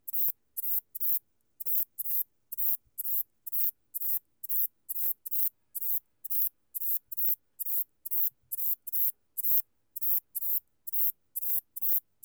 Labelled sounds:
Ephippiger diurnus
- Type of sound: calling song